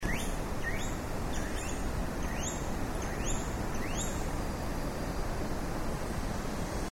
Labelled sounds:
Ashy Woodpecker (Mulleripicus fulvus)
- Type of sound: call
- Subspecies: fulvus
- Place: Sulawesi: Tangkoko lowlands, Indonesia
- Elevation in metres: 5
- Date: 2011-08-26 07:10
- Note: Response of male to playback of XC89550